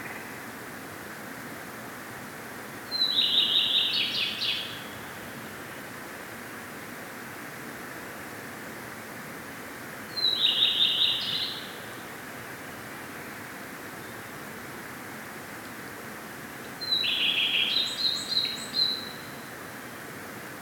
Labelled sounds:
Common Redstart (Phoenicurus phoenicurus)
- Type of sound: song